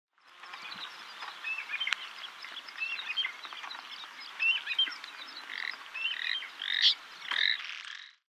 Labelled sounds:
Red-winged Francolin (Scleroptila levaillantii)
- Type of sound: song
- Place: Plains around Chelinda, Nyika NP, Malawi
- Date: 2017-12-11 08:00